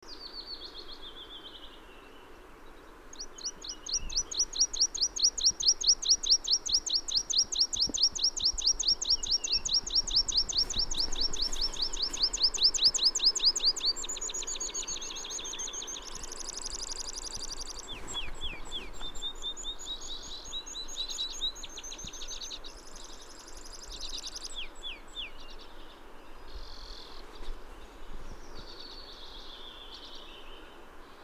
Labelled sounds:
Meadow Pipit (Anthus pratensis)
- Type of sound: song
- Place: Tana, Finnmark, Norway
- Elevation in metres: 300
- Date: 2004-06-17